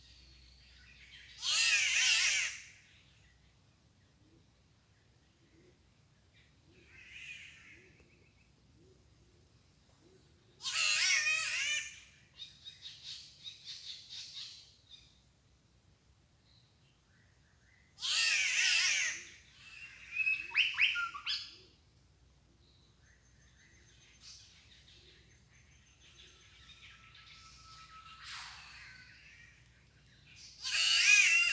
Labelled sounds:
Spotted Catbird (Ailuroedus maculosus)
- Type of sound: call
- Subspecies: maculosus
- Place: Black Mountain Road, Kuranda, Australia
- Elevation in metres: 340
- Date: 2019-12-30 06:58
- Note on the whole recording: yowling call; two birds calling